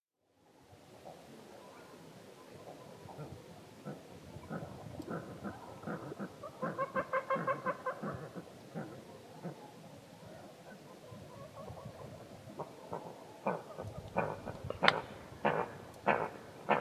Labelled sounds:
Andean Coot (Fulica ardesiaca)
- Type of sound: call
- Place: Junin Lake, Junín, Peru
- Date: 2008-08-01 05:45
- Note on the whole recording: ID certainty 90%. (Archiv. tape 535 side A track 6 seq. C)